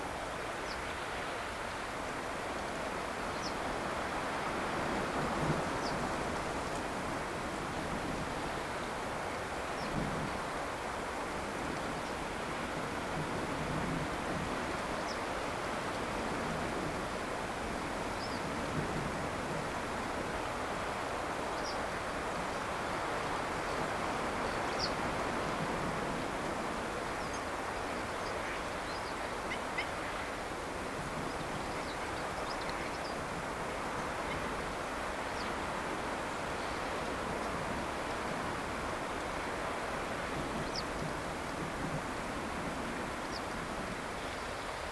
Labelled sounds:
Western Yellow Wagtail (Motacilla flava)
- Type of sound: call
- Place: Arrondissement d'Arles (near Arles), Bouches-du-Rhone, Provence-Alpes-Côte d'Azur, France
- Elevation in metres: 0
- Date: 2022-04-04 06:00